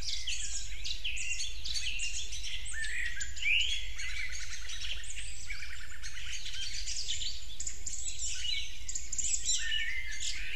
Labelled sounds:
Song Thrush (Turdus philomelos)
- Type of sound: song